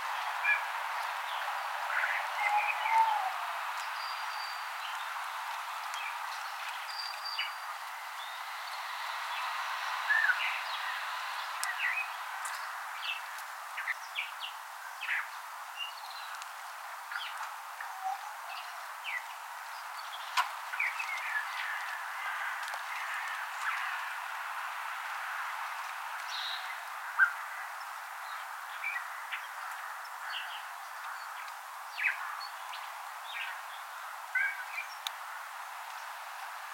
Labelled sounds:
Common Blackbird (Turdus merula)
- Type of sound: call